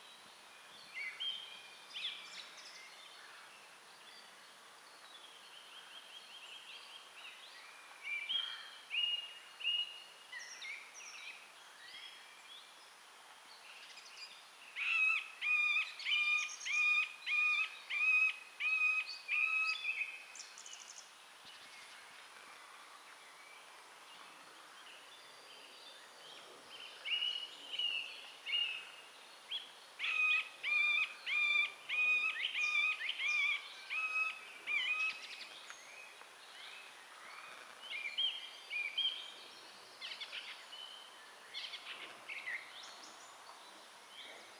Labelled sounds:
Middle Spotted Woodpecker (Dendrocoptes medius)